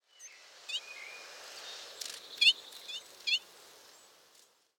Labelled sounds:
Corsican Finch (Carduelis corsicana)
- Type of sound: flight call
- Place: Arrondissement de Corte (near Albertacce), Haute-Corse, Corse, France
- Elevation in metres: 1400
- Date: 2021-06-26 19:00